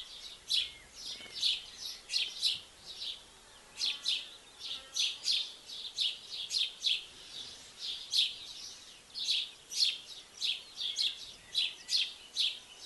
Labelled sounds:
House Sparrow (Passer domesticus)